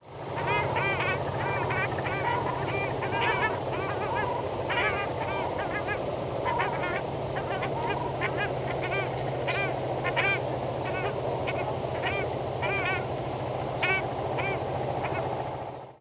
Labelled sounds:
Ruddy Shelduck (Tadorna ferruginea)
- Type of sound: flight call
- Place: Göksu deltası, Turkey
- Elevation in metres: 0
- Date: 2020-12-21 08:45
- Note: High-pass filtered (200Hz, 12dB)